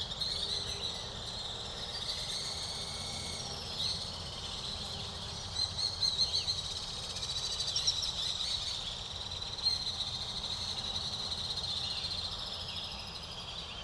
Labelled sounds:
Alpine Swift (Tachymarptis melba)